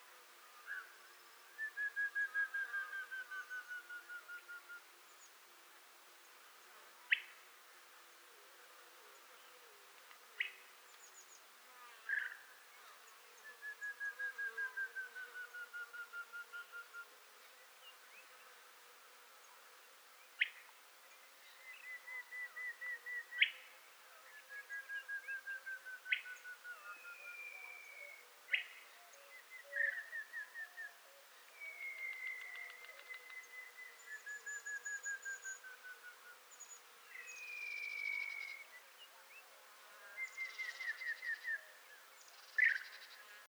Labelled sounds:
Montezuma Quail (Cyrtonyx montezumae)
- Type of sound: call, song
- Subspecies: mearnsi
- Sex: female, male
- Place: Silver Creek, Cave Creek Canyon, Cochise County, Arizona, United States
- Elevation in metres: 1500
- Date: 2015-05-02 07:07
- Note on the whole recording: first of two recordings of these birds; female songs at two pitches, also some standard male calls (or do males also "sing" at a different pitch?)